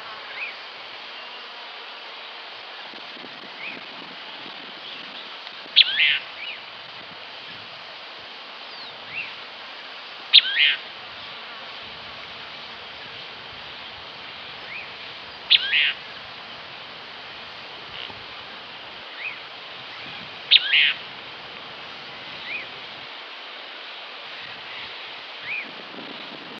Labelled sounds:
Lesser Elaenia (Elaenia chiriquensis)